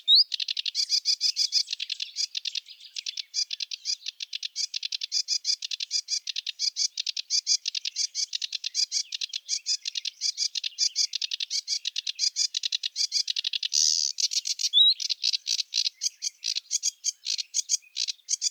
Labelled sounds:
Sedge Warbler (Acrocephalus schoenobaenus)
- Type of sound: song